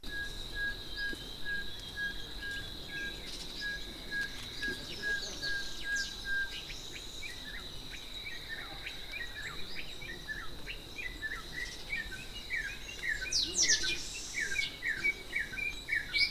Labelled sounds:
Snowy-crowned Robin-Chat (Cossypha niveicapilla)
- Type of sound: song
- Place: Kinkiizi (near Buhoma), Wilaya ya Kanungu, Mkoa wa Magharibi, Uganda
- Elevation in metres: 1500
- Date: 2005-11-03 06:30